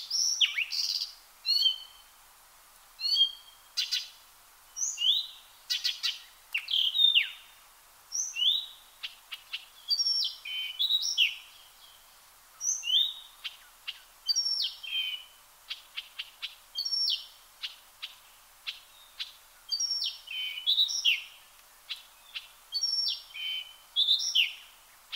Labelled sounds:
Blyth's Reed Warbler (Acrocephalus dumetorum)